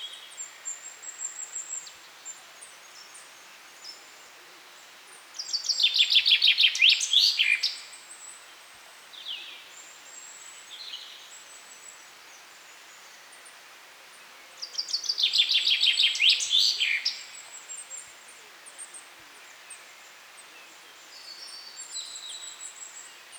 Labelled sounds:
Common Chaffinch (Fringilla coelebs)
- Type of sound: song